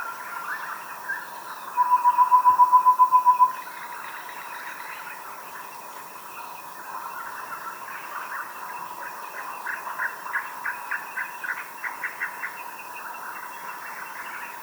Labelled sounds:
Blue-headed Crested Flycatcher (Trochocercus nitens)
- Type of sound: song